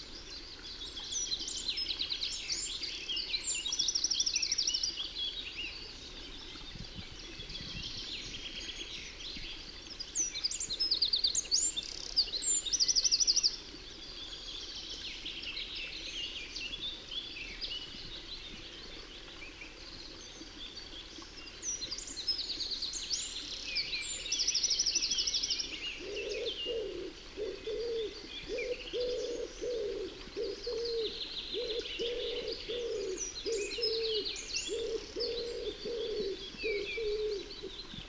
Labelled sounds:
Eurasian Wren (Troglodytes troglodytes)
- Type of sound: song